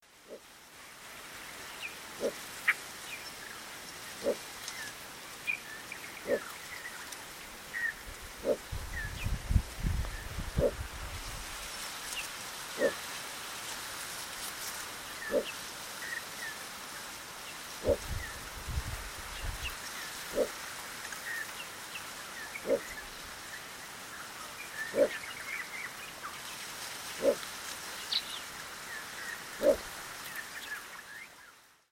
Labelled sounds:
Little Bittern (Ixobrychus minutus)
- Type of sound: song
- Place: Karoo Gariep Nature Reserve, Hanover, Northern Cape, South Africa
- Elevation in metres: 1300
- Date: 2020-10-16 15:27
- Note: Calling from deep within the reeds on a breezy afternoon, so there is some wind interference